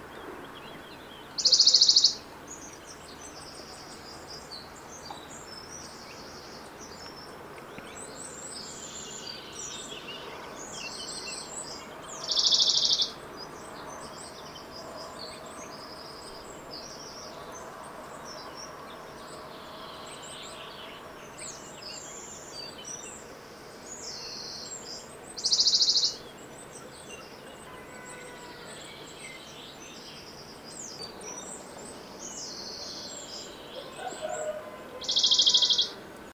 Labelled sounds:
Western Bonelli's Warbler (Phylloscopus bonelli)